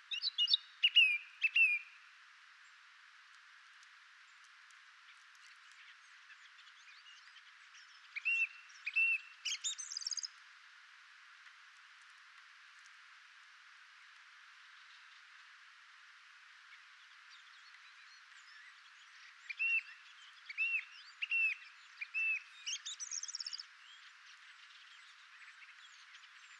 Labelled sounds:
Song Thrush (Turdus philomelos)
- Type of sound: song